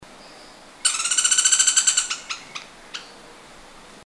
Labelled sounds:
Sepia-capped Flycatcher (Leptopogon amaurocephalus)
- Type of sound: canto
- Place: PARNA de Ubajara, Ubajara-CE, Ceará, Brazil
- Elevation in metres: 850
- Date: 2017-02-17 09:40
- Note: habitat:Floresta úmida; recorder:Sony PCM-M10; microphone:Sennheiser ME-066; volume setting:5.; weather:Nublado